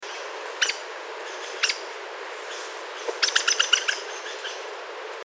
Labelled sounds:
Saffron Toucanet (Pteroglossus bailloni)
- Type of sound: call?
- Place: Itatiaia NP, Tres Picos trail, RJ, Brazil
- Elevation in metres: 1000
- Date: 2010-09-01 08:53
- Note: Great bird, best I have